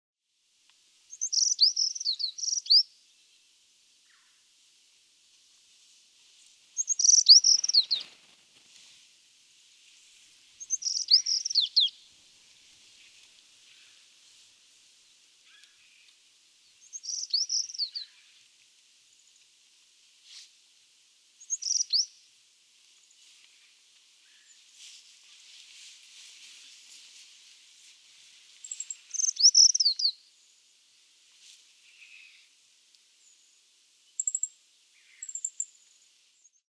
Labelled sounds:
Brown Accentor (Prunella fulvescens)
- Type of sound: call, song
- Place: Forested valley around Dulan, Qinghai, China
- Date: 2019-07-08 09:00